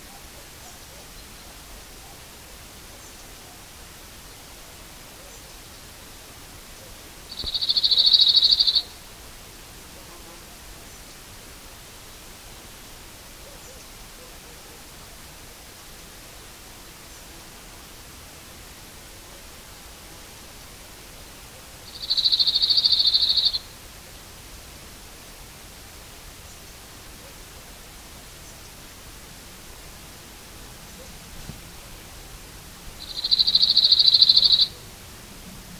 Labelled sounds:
Cirl Bunting (Emberiza cirlus)
- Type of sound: song